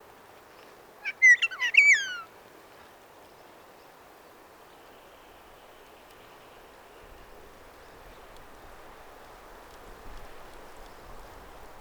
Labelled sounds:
Red-winged Starling (Onychognathus morio)
- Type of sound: song
- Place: Nyanga, Manicaland, Zimbabwe
- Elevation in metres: 1900
- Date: 1995-04-16 17:30